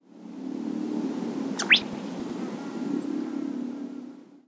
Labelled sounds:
Curve-billed Thrasher (Toxostoma curvirostre)
- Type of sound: call
- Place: Embudo Trail, Albuquerque, Bernalillo County, New Mexico, United States
- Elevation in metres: 1900
- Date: 2019-08-21 9:26
- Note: Merlin Bird ID says Curve-bill Thrasher. Original notes: At first I thought Curve-billed Thrasher, but the first note is down-slurred and structurally different than the second. Most Curve-billed's I've listened to have similar up-slurred shapes and, if different, the second is higher in pitch. Squirrel?---------(Recorded with Marantz PMD 661, Sennheiser ME62, 24 inch Roché parabola)